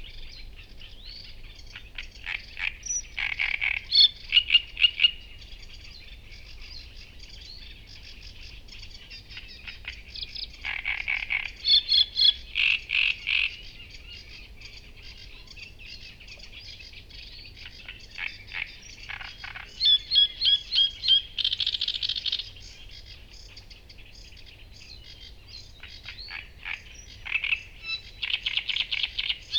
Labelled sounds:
Great Reed Warbler (Acrocephalus arundinaceus)
- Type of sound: song